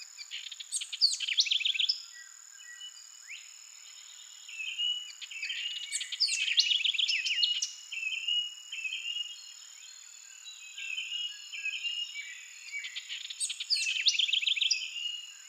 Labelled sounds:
House Wren (Troglodytes aedon)
- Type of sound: song